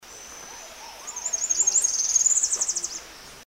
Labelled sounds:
Tropical Parula (Setophaga pitiayumi)
- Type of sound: song
- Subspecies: inornata
- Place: Rancho Naturalista, Costa Rica
- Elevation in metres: 950
- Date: 2014-01-09 10:30